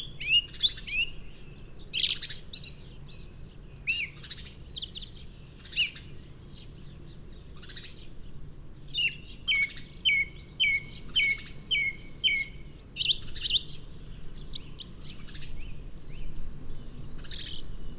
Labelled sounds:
Song Thrush (Turdus philomelos)
- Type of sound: song